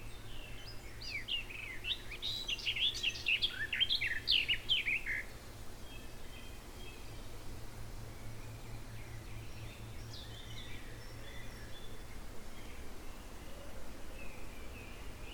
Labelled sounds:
Garden Warbler (Sylvia borin)
- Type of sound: song